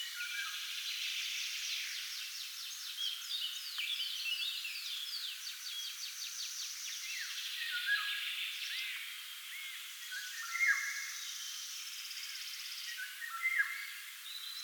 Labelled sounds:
Eurasian Golden Oriole (Oriolus oriolus)
- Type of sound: song